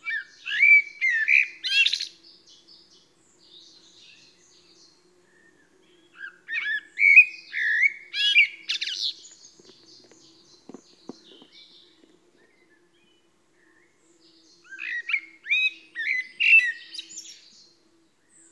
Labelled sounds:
Common Blackbird (Turdus merula)
- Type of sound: song